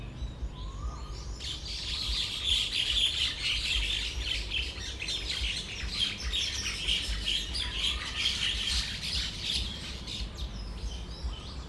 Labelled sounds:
Great Myna (Acridotheres grandis)
- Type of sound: song
- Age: adult
- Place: Cha Am, near Nong Chaeng Alley, Thailand
- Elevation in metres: 10
- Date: 2023-02-05 08:41
- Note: Flocks gathering near cattle